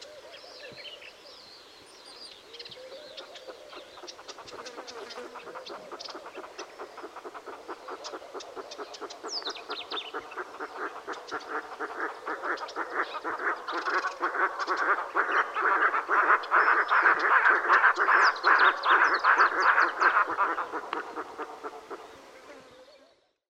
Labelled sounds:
Monteiro's Hornbill (Tockus monteiri)